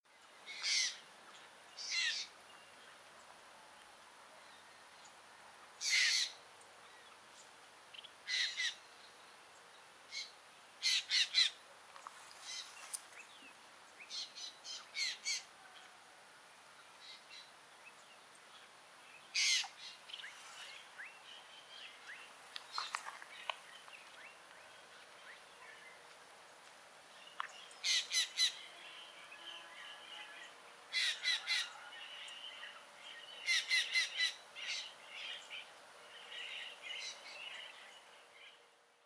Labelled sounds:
Bushy-crested Jay (Cyanocorax melanocyaneus)
- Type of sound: call
- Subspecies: melanocyaneus
- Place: Volcan de Agua (North flank), Antigua, Guatemala
- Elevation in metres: 1800
- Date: 2017-11-04 08:00